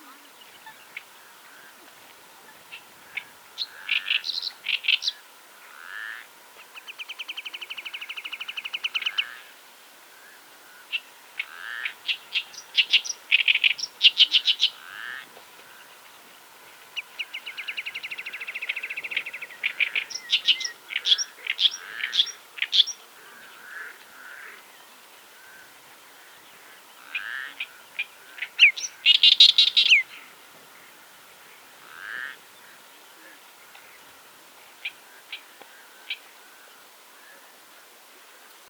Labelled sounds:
Oriental Reed Warbler (Acrocephalus orientalis)
- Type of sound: song